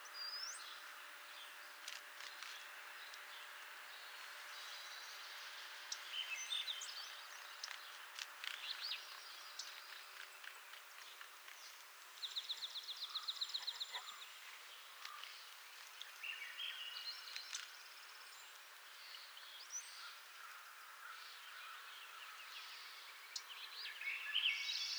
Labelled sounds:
Common Yellowthroat (Geothlypis trichas)
- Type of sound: song